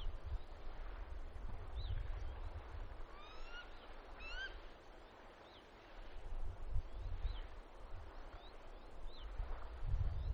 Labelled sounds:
Bald Eagle (Haliaeetus leucocephalus)
- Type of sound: call